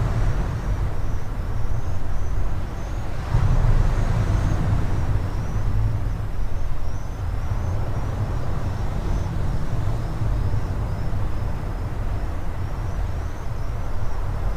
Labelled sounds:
White-rumped Swift (Apus caffer)